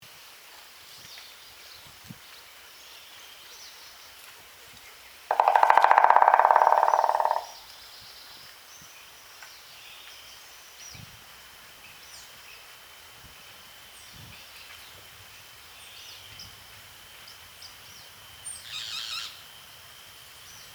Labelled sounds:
Lineated Woodpecker (Dryocopus lineatus)
- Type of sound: drumming
- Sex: male
- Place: Reserva Ecológica de Guapi Açu (REGUA), RJ, Brazil
- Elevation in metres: 30
- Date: 2017-09-16 11:00
- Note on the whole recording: about 40ft away in early successional Atlantic rain forest